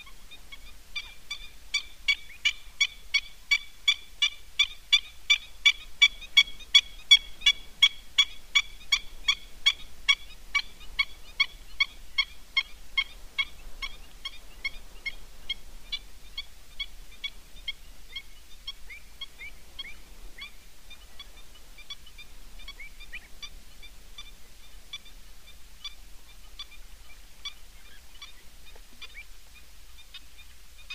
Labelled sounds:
Black-winged Stilt (Himantopus himantopus)
- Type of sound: call